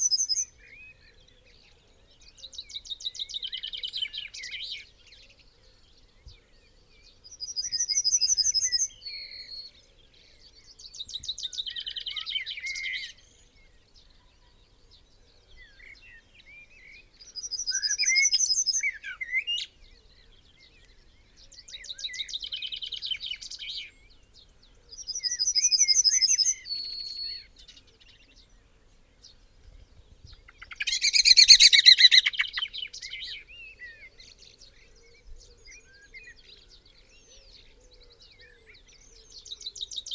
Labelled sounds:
Yellowhammer (Emberiza citrinella)